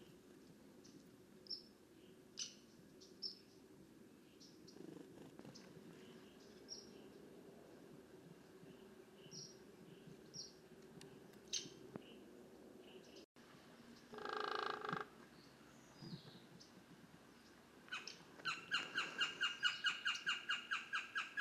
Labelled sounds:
Ladder-backed Woodpecker (Dryobates scalaris)